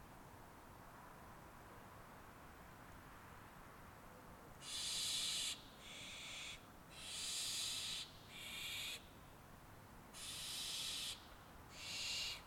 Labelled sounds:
Western Barn Owl (Tyto alba)